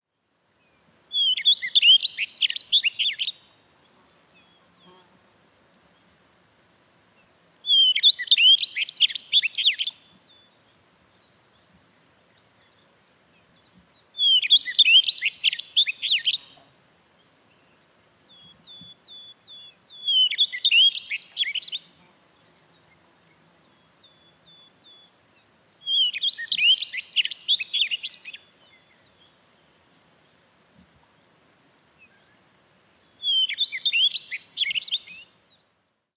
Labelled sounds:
Rustic Bunting (Emberiza rustica)
- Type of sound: song
- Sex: male
- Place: Isklinten, Sävar, Västerbotten, Sweden
- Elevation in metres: 280
- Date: 2023-07-10 05:00